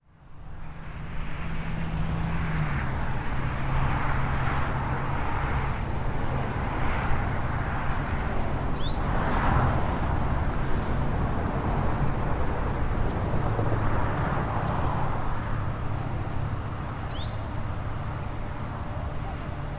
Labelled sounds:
Common Rosefinch (Carpodacus erythrinus)
- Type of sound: call
- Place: Hilf - water treatment plant, Oman
- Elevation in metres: 10
- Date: 2014-10-04 08:00
- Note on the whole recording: Migrant juvenile around water treatment plant. Calling frequently alongside busy road; less background noised from 1:00